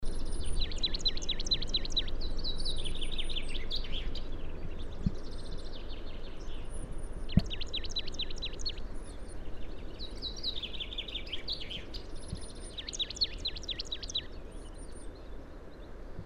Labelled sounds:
Marsh Tit (Poecile palustris)
- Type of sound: song
- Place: Solberget, Sonebo, Kinda Municipality, Östergötlands län, Sweden
- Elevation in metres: 140
- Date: 2024-04-17 11:00
- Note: Differnt song-type: "tlio-tljo-tljo"